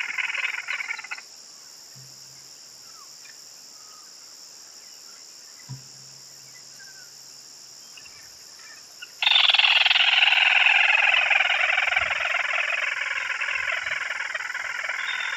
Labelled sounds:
Grey-breasted Crake (Laterallus exilis)
- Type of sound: song